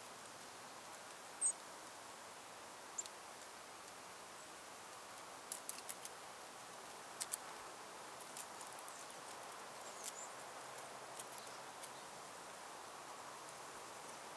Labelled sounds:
Coal Tit (Periparus ater)
- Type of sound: call